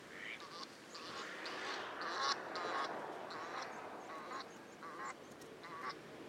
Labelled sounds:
Egyptian Goose (Alopochen aegyptiaca)
- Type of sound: flight call
- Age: adult
- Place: Zone d'immersion de Willemeau, Tournai, Hainaut, Wallonie, Belgium
- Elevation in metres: 40
- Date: 2020-11-18 10:15